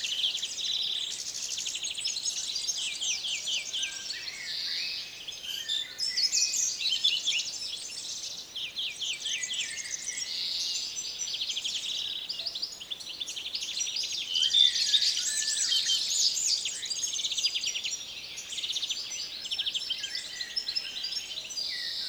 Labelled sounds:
Common Redstart (Phoenicurus phoenicurus)
- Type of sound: song